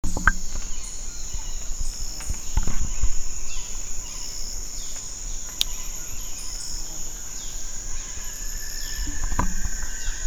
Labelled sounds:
Sapphire-rumped Parrotlet (Touit purpuratus)
- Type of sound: song
- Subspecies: purpuratus
- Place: Bagre, State of Pará, Brazil
- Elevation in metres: 20
- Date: 2015-06-19 06:30
- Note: terra firme forest